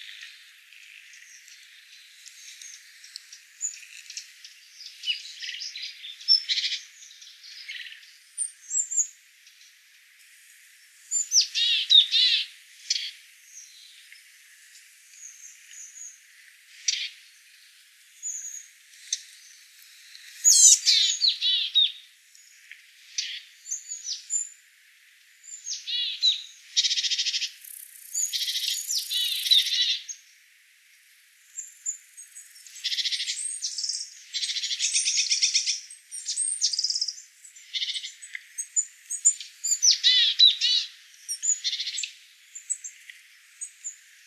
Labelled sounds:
Willow Tit (Poecile montanus)
- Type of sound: call